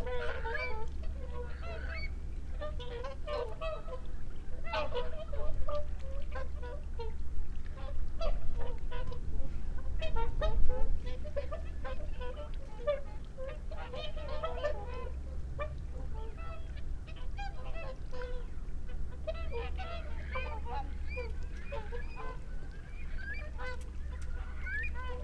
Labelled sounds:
Whooper Swan (Cygnus cygnus)